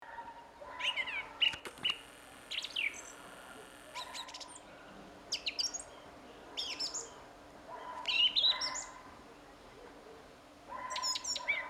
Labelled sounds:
Song Thrush (Turdus philomelos)
- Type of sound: song
- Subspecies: philomelos
- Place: Toky, Pidvolochys'kyi district, Ternopil's'ka oblast, Ukraine
- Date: 2016-03-30 20:00